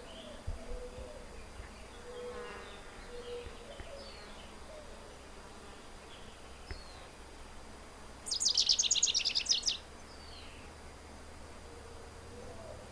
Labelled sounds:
Rufous-crowned Sparrow (Aimophila ruficeps)
- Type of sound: song